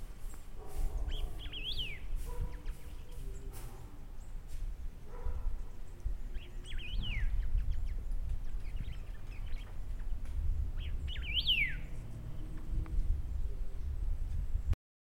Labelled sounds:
Variegated Laughingthrush (Trochalopteron variegatum)
- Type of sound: call